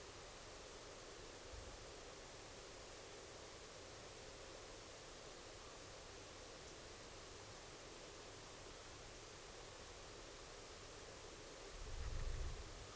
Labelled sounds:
Tawny Owl (Strix aluco)
- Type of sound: duet